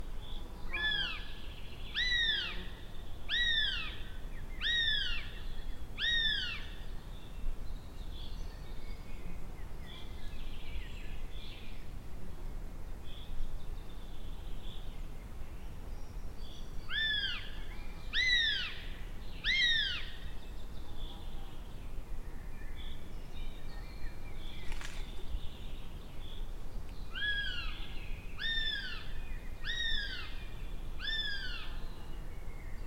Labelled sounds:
Northern Goshawk (Accipiter gentilis)
- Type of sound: begging call, call
- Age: juvenile
- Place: Gmina Rymanów, krośnieński, Województwo podkarpackie, Poland
- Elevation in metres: 650
- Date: 2018-07-03 18:30